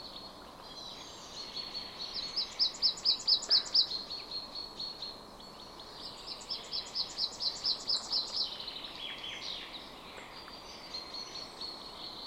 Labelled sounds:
Coal Tit (Periparus ater)
- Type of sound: song